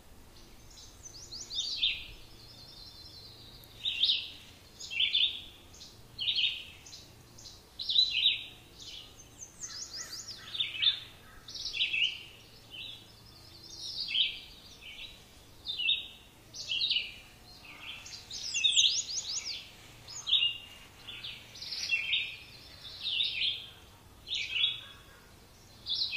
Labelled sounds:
Red-eyed Vireo (Vireo olivaceus)
- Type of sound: song